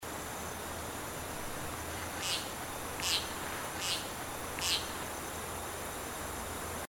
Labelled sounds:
Masked Tityra (Tityra semifasciata)
- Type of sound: call
- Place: Pava Negra Nature Reserve - Florencia, Caquetá., Colombia
- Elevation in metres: 1400
- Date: 2021-04-22 11:30